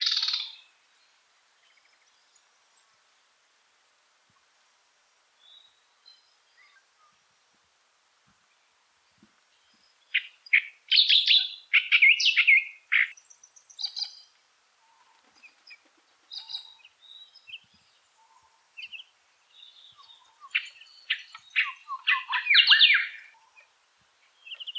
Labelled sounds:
Australian Reed Warbler (Acrocephalus australis)
- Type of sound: song
- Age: adult
- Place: Mannum, Mid Murray Council, South Australia, Australia
- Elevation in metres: 40
- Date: 2021-01-21 08:00
- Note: EDIT: Normalize -3db. High Pass Filter 1000 Hz to 12 db, Noise Reduction 12db sensitivity.00 An adult singing from within desne dry phragmites reeds growing in a narrow shallow creek. The rapid 'trrrr" sound phrase before 0:01 seconds is the alarm call of this focal species, then at 0:10 the song commences of this focal species. At 0:13 purple-backed fairywren commence briefly followed by a call from a Galah commencing at 0:14 seconds. At 0:21 grey shrike-thrush song commences. Just before 0:24 a very brief song note heard from a striated pardalote. Both a brief call from a willie wagtail and a peaceful dove albeit very faint , is present in the background